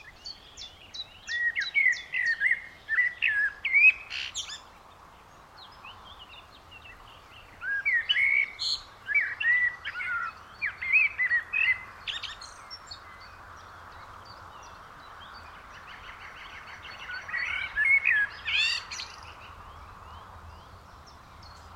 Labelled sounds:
Common Blackbird (Turdus merula)
- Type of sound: song